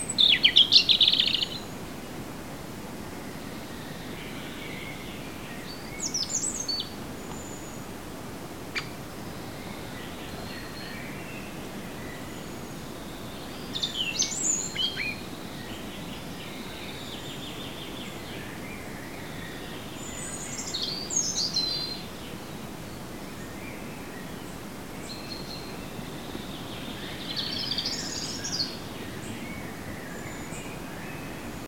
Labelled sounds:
European Robin (Erithacus rubecula)
- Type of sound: song